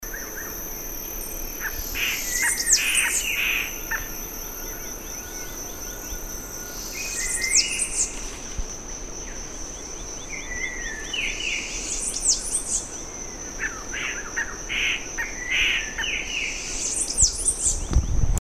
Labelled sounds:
Grey Antbird (Cercomacra cinerascens)
- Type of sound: song
- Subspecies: iterata
- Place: Parauapebas, Para, Brazil
- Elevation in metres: 280
- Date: 2012-02-06 08:30